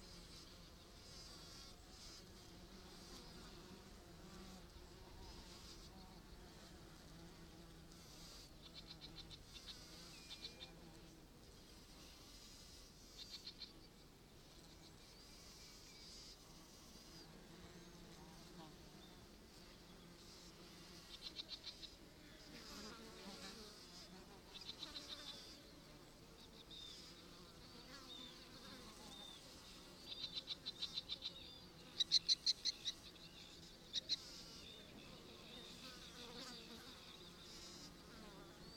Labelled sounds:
Arctic Tern (Sterna paradisaea)